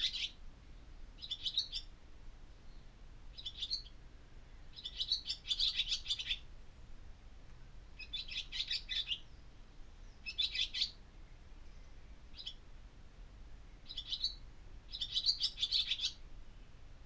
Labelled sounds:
Barn Swallow (Hirundo rustica)